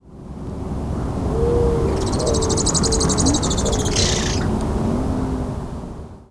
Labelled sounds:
Buff-winged Cinclodes (Cinclodes fuscus)
- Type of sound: call, drumming, trill
- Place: Tranque La Cadellada, Batuco, Región Metropolitana, Chile
- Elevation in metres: 500
- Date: 2019-06-23 11:30